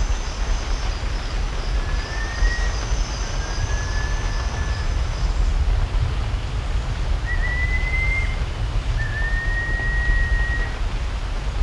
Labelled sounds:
Eastern Striolated Puffbird (Nystalus striolatus)